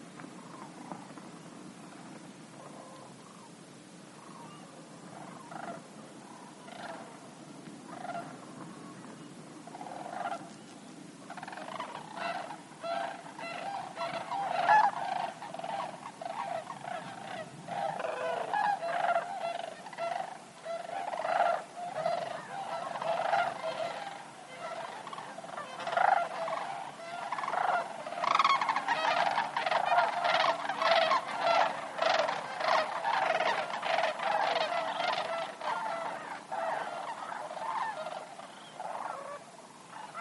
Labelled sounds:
Sandhill Crane (Antigone canadensis)
- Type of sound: call